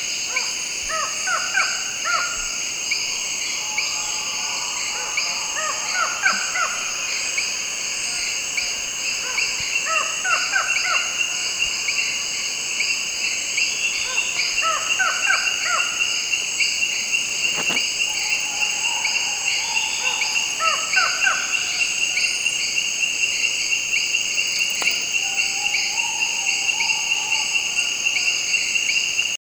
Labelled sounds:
Lined Forest Falcon (Micrastur gilvicollis)
- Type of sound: call